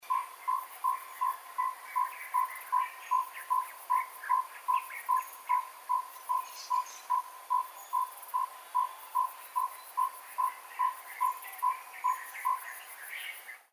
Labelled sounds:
Yellow-rumped Tinkerbird (Pogoniulus bilineatus)
- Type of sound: call
- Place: Ruhija, Bwindi Impenetrable Forest, Kisoro, Western Region, Uganda
- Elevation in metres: 2400
- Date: 2015-02-25 14:55